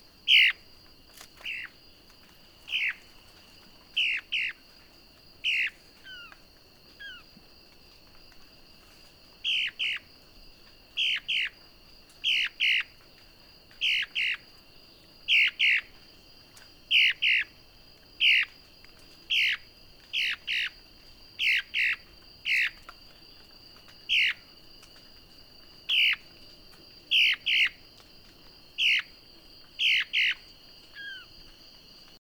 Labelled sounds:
Parker's Antbird (Cercomacroides parkeri)
- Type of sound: call